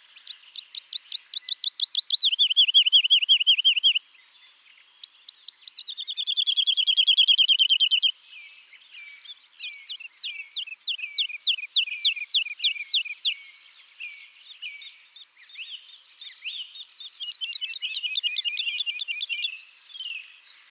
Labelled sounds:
Woodlark (Lullula arborea)
- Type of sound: song